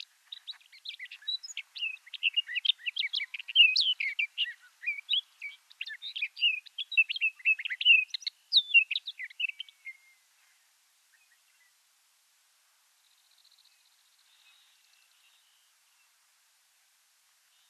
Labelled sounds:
Sage Thrasher (Oreoscoptes montanus)
- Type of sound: song